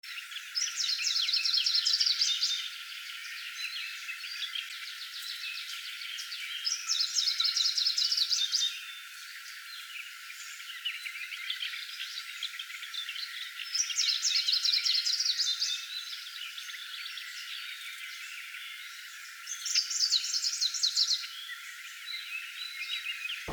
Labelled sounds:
Greenish Warbler (Phylloscopus trochiloides)
- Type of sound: song
- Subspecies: viridanus
- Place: Cheboksary, gorod Cheboksary, Республика Чувашская - Чувашия, Russian Federation
- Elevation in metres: 190
- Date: 2016-05-21 08:00